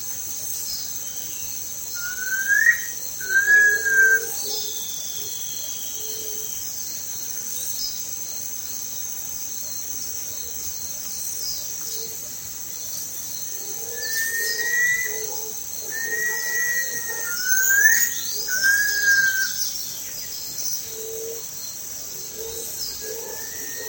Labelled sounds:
Barred Puffbird (Nystalus radiatus)
- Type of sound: song
- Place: San Francisco Nature Reserve, Torti, Panama
- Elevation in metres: 320
- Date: 2019-07-21 06:47
- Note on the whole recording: A pair singing above us, plus another pair far away. A squirrel churring nearby